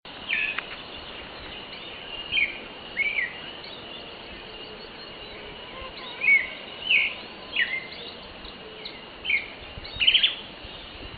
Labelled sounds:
Creamy-bellied Thrush (Turdus amaurochalinus)
- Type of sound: song
- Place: Estancia El cachape, Chaco, Argentina
- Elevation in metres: 60
- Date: 2015-11-28 13:00